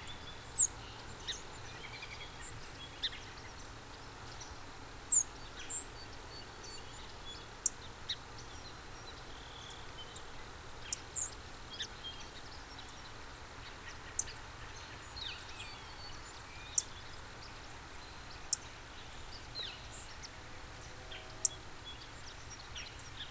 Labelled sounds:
Field Sparrow (Spizella pusilla)